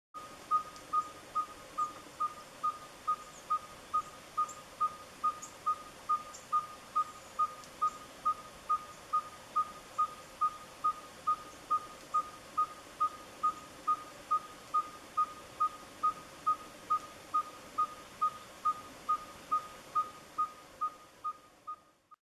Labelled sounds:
Red-fronted Tinkerbird (Pogoniulus pusillus)
- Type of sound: song
- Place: Bathurst, Eastern Cape, South Africa
- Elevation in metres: 240
- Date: 2014-06-28 11:20